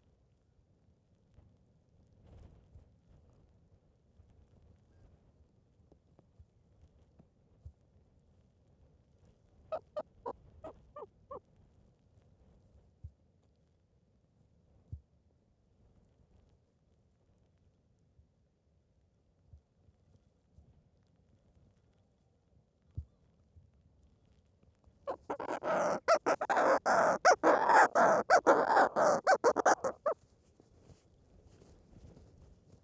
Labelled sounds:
Manx Shearwater (Puffinus puffinus)
- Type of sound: call